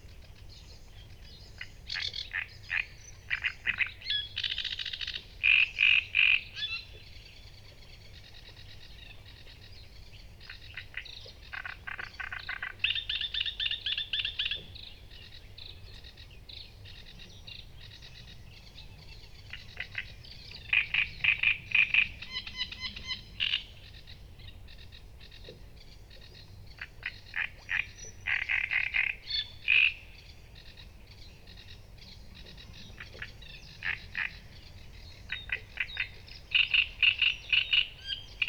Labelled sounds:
Great Reed Warbler (Acrocephalus arundinaceus)
- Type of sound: song